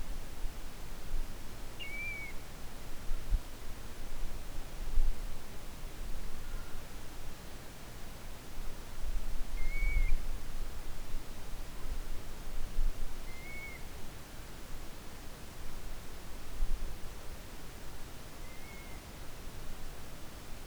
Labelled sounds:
European Golden Plover (Pluvialis apricaria)
- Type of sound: nocturnal flight call
- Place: Drachten, Smallingerland, Friesland, Netherlands
- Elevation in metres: 0
- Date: 2024-03-04 23:30